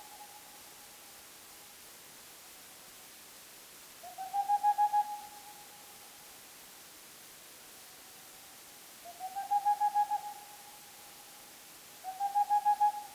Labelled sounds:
Boreal Owl (Aegolius funereus)
- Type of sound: song